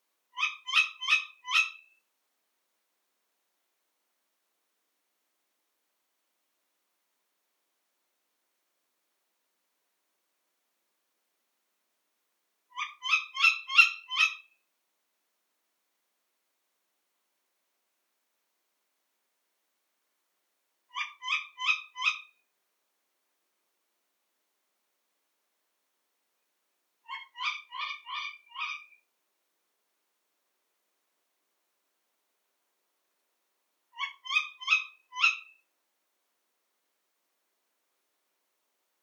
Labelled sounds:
Tawny Owl (Strix aluco)
- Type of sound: call